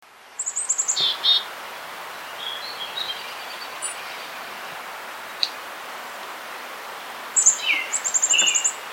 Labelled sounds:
Black-capped Chickadee (Poecile atricapillus)
- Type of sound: call
- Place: Wildwood Recreation Area, Clackamas County, Oregon, United States
- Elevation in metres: 380
- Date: 2018-07-07 17:50